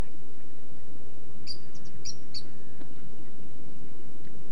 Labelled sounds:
Green Sandpiper (Tringa ochropus)
- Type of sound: nocturnal flight call
- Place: Carne, Wexford, County Wexford, Ireland
- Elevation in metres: 0
- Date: 2022-08-24 05:30